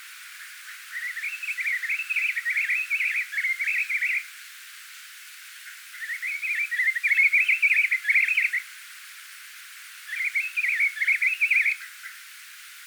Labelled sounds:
East Coast Akalat (Sheppardia gunningi)
- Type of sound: song